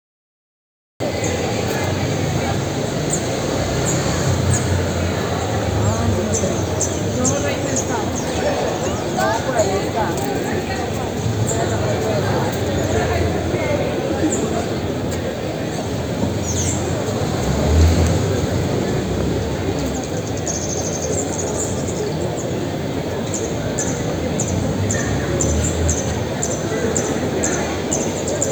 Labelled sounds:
Sparkling Violetear (Colibri coruscans)
- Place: Manizales, Colombia
- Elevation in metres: 2160
- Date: 2023-10-12 09:30